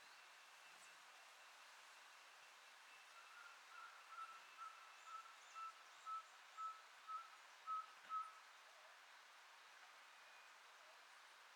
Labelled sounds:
Subtropical Pygmy Owl (Glaucidium parkeri)
- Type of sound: song